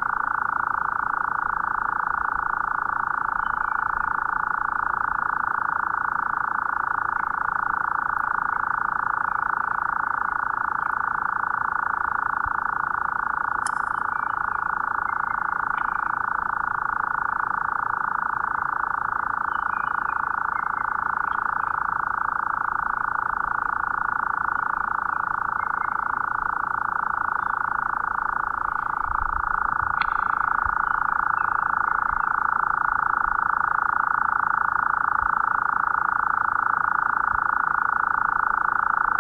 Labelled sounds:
Rufous-cheeked Nightjar (Caprimulgus rufigena)
- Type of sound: song